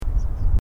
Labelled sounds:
Horned Lark (Eremophila alpestris)
- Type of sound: call
- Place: North Norfolk District, Norfolk, England, United Kingdom
- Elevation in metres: 0
- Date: 2022-12-16 08:30
- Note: Call from one of 12 birds on saltings; the flock was not very vocal